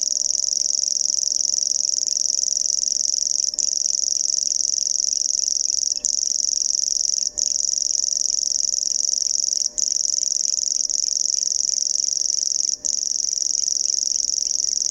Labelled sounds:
Common Grasshopper Warbler (Locustella naevia)
- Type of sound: song